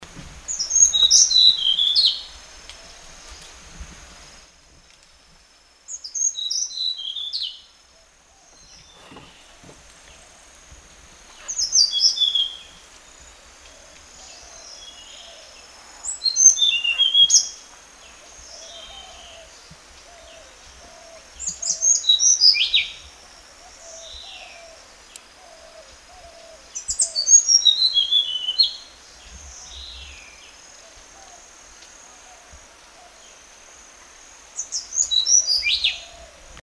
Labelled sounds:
Pale-chinned Blue Flycatcher (Cyornis poliogenys)
- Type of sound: song
- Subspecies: poliogenys
- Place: Kaziranga National Park, Sohola Beel, Assam, India
- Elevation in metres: 70
- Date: 2012-11-24 09:30
- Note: Playback of XC116903 attracted this adult, though it was only seen furtively in brush in the same area it never showed really well